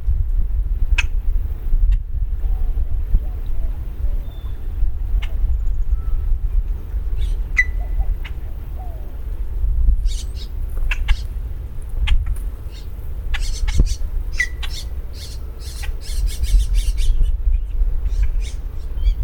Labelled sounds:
Great-tailed Grackle (Quiscalus mexicanus)
- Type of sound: call